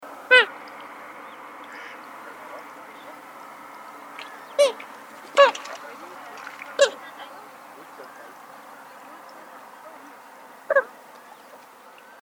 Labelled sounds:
Red-knobbed Coot (Fulica cristata)
- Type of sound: call
- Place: Gaysay Valley, Bale Mnts, Ethiopia
- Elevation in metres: 3100
- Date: 2015-12-12